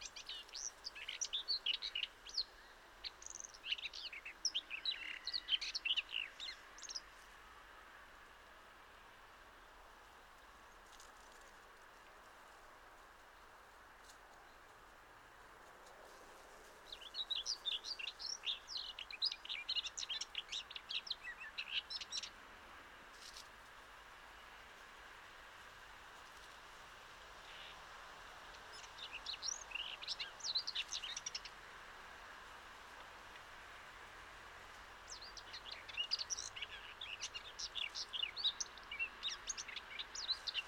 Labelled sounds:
Common Whitethroat (Curruca communis)
- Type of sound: subsong